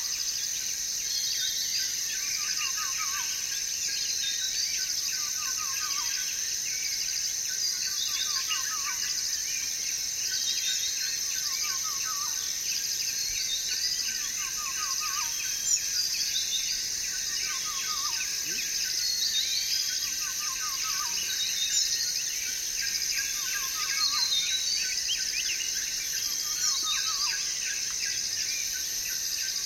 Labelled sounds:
Dark-throated Oriole (Oriolus xanthonotus)
- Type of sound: song